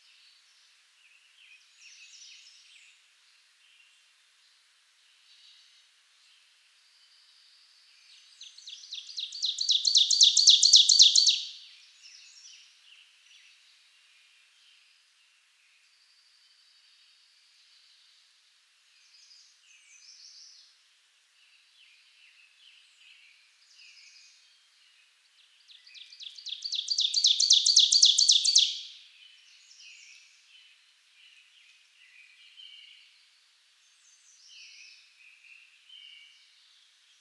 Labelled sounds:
Ovenbird (Seiurus aurocapilla)
- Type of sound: song